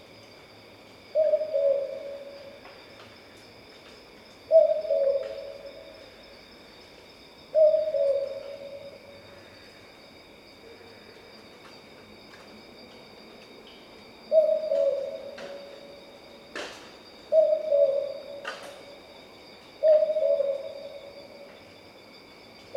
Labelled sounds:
Australian Boobook (Ninox boobook)
- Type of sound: song